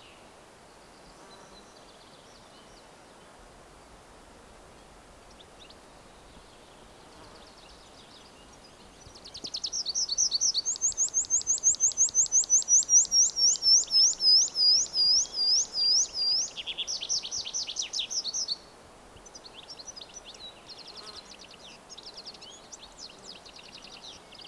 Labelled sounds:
Tree Pipit (Anthus trivialis)
- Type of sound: song